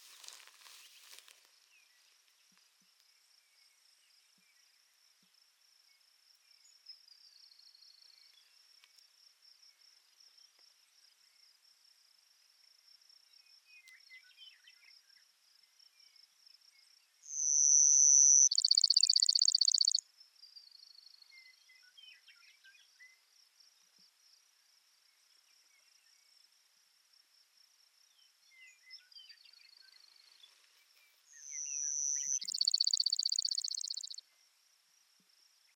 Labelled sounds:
Brewer's Sparrow (Spizella breweri)
- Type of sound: song